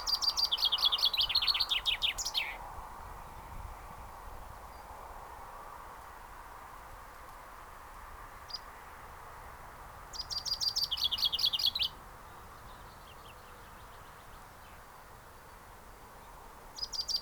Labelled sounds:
Common Chaffinch (Fringilla coelebs)
- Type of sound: song